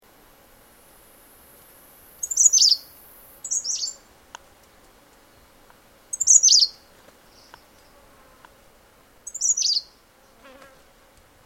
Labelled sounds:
Negros Leaf Warbler (Phylloscopus nigrorum)
- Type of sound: song
- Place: Negros; Mt. Canlaon, Philippines
- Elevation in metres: 1750
- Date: 2010-05-03
- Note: Previously published on AVoCet as AV10726. Certainty: 100%. ID determined by: not specifically indicated; recordist normally sees birds recorded and indicates if any question. GPS: estimate from Google Earth